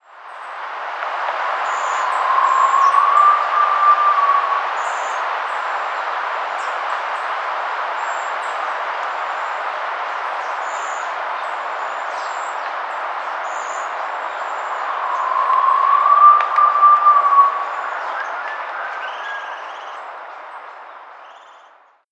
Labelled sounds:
Sulawesi Pitta (Erythropitta celebensis)
- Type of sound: song
- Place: Gunung Mahawu, Minahasa, North Sulawesi, Indonesia
- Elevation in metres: 1200
- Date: 2023-07-30 13:03